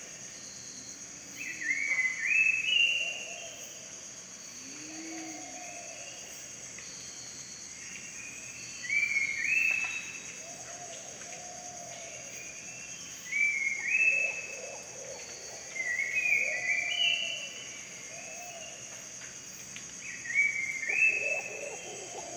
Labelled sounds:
Sulawesi Babbler (Pellorneum celebense)
- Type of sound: song